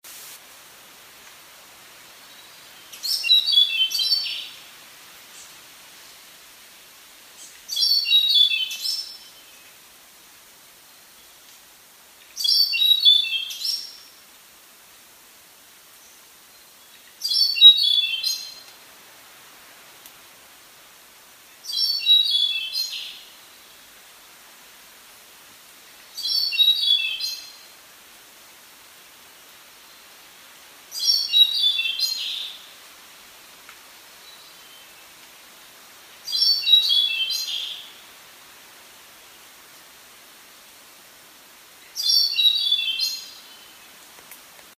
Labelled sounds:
Black-headed Nightingale-Thrush (Catharus mexicanus)
- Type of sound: song
- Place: Reserva Curi-Cancha, Monteverde, Costa Rica
- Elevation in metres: 1500
- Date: 2016-07-30 11:00
- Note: About 30ft away near the forest floor. Amplified and high pass filter with Audacity